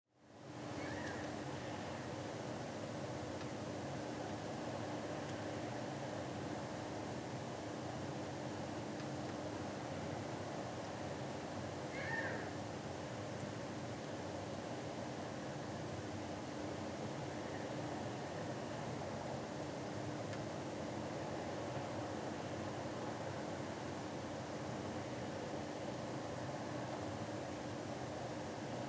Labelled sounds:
Mediterranean Gull (Ichthyaetus melanocephalus)
- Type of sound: nocturnal flight call
- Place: Cordes-sur-Ciel, Tarn, Occitanie, France
- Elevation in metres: 280
- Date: 2022-03-05 03:30